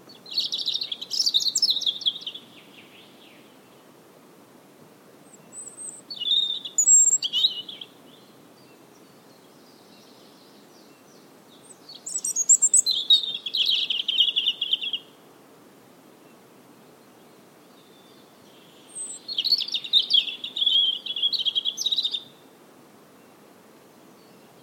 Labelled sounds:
European Robin (Erithacus rubecula)
- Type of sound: song